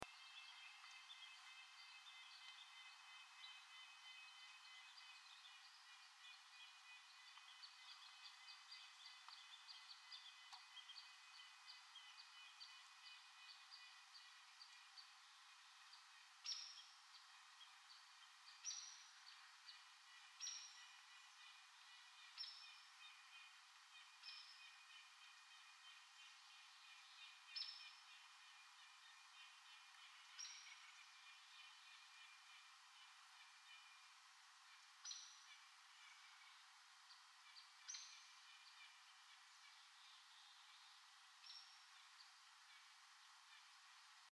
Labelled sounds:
Red-breasted Nuthatch (Sitta canadensis)
- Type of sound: call
- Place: Heliograph Peak, Pinaleno Mtns, Graham County, Arizona, United States
- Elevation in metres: 2800
- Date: 2019-08-31 17:27